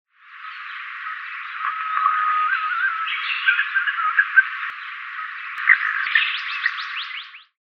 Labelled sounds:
African Green Pigeon (Treron calvus)
- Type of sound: song
- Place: Mutinondo Wilderness area, Northern Province, Zambia
- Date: 2016-09-12 07:00